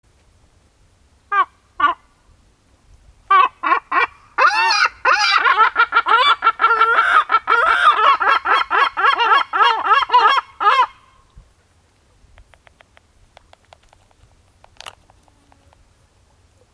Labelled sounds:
Caspian Gull (Larus cachinnans)
- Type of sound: duet, song
- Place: Vorotynsky District, Nizhny Novgorod Oblast, Russian Federation
- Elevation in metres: 60
- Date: 2020-08-02 18:30